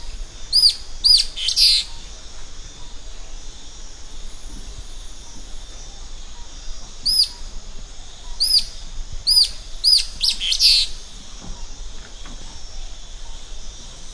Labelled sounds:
Sulphury Flycatcher (Tyrannopsis sulphurea)
- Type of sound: dawn song